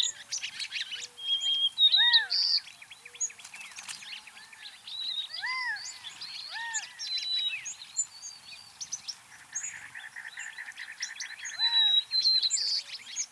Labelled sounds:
White-crowned Sparrow (Zonotrichia leucophrys)